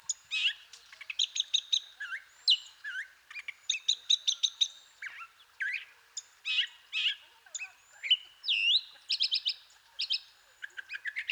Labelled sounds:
Ocellated Thrasher (Toxostoma ocellatum)
- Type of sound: song
- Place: San Pablo Etla, San Pablo Etla, Oaxaca, Mexico
- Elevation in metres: 1800
- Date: 2021-03-12 07:30